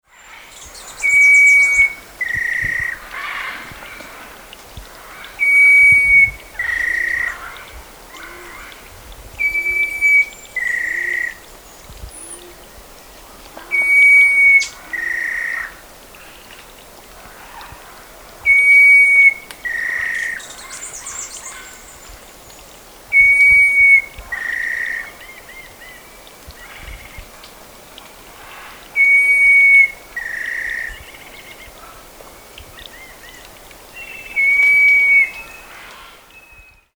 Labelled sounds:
Muisca Antpitta (Grallaria rufula)
- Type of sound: call
- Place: BioAndina Reserve, Guasca, Cundinamarca, Colombia
- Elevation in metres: 2900
- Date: 2016-01-11 05:45